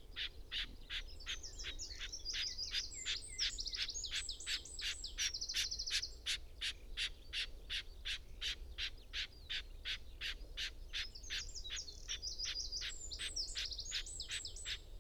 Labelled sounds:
Red-legged Partridge (Alectoris rufa)
- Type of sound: call